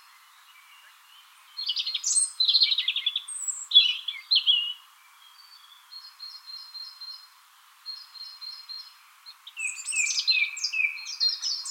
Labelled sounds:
Song Thrush (Turdus philomelos)
- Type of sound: song